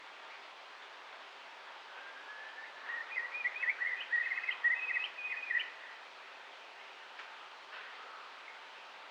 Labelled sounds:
Eurasian Curlew (Numenius arquata)
- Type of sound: flight call, nocturnal flight call, song
- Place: Arnhem, Arnhem, Gelderland, Netherlands
- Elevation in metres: 10
- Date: 2019-10-02 03:45